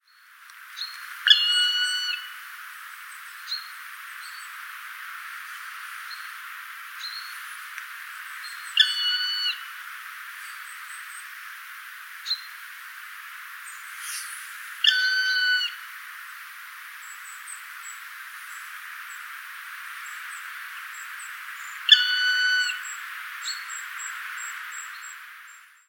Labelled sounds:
Black Woodpecker (Dryocopus martius)
- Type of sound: song
- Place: Fenken Ravensburg, Baden-Wurttemberg, Germany
- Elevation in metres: 600
- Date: 2015-10-09 07:30